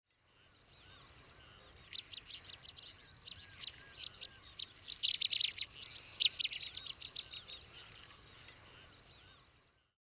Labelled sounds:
Paddyfield Pipit (Anthus rufulus)
- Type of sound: call
- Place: Hessaraghatta Kere, Karnataka, India
- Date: 2019-04-03 6:12